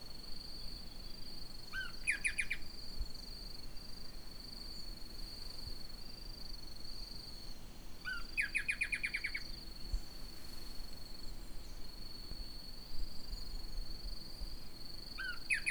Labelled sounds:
Blackish Antbird (Cercomacroides nigrescens)